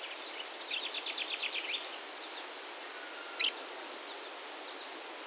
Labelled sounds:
Water Pipit (Anthus spinoletta)
- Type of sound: call, flight call
- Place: Gemeinde Brand bei Bludenz (near Brand bei Bludenz), Bludenz, Vorarlberg, Austria
- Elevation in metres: 1600
- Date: 2021-04-23 11:00